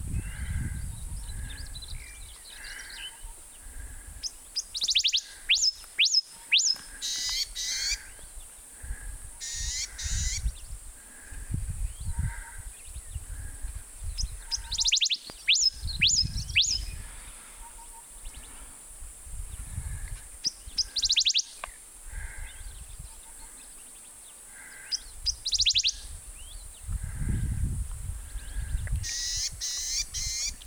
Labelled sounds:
Wailing Cisticola (Cisticola lais)
- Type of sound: call
- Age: adult
- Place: Bo-Rhebokvlei, Haernersburg, Limpopo, South Africa
- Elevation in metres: 1600
- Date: 2021-11-30 11:00